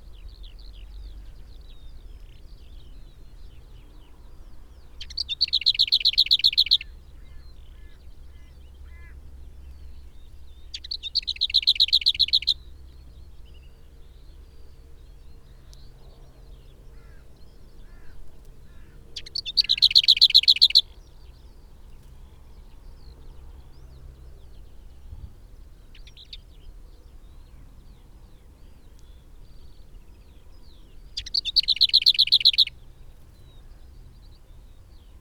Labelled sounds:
Lesser Whitethroat (Curruca curruca)
- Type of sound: song